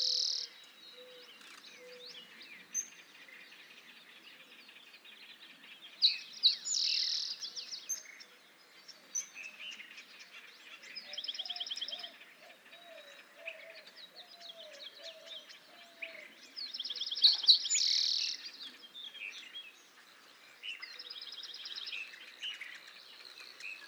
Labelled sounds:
Spotted Towhee (Pipilo maculatus)
- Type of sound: song